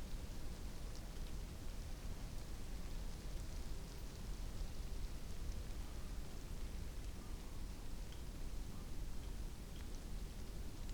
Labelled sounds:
Tawny Owl (Strix aluco)